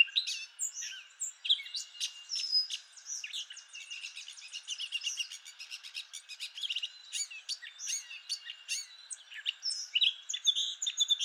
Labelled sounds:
Grey Catbird (Dumetella carolinensis)